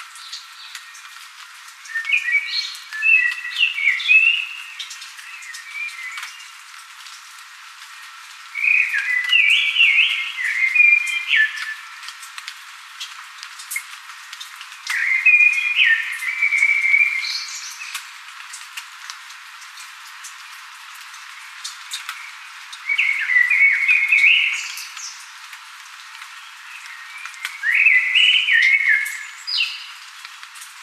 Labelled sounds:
Common Blackbird (Turdus merula)
- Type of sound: song